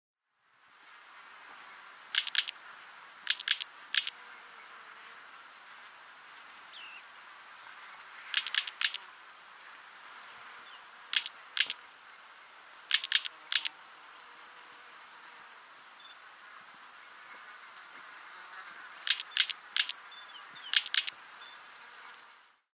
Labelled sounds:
Tyrian Metaltail (Metallura tyrianthina)
- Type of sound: call
- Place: Páramo de Sabana Rubia, Perija, Cesar, Colombia
- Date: 2021-11-10 07:30